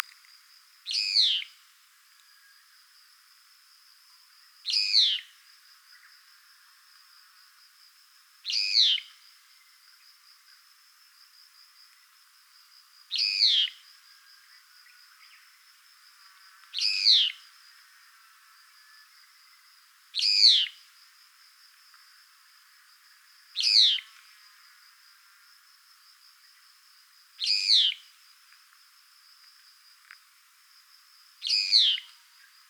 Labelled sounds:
Brown-eared Bulbul (Hypsipetes amaurotis)
- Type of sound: song
- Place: Tokashiki-son, Shimajiri-gun, Okinawa, Japan
- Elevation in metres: 170
- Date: 2019-05-10 14:15